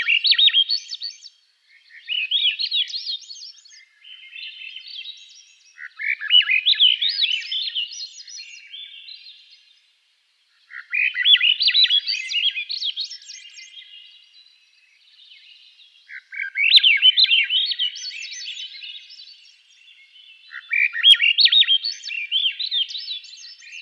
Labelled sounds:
Swainson's Thrush (Catharus ustulatus)
- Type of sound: song